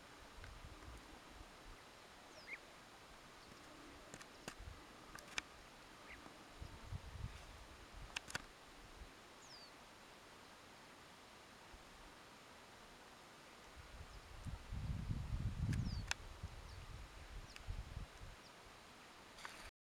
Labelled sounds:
European Bee-eater (Merops apiaster)
- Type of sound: flight call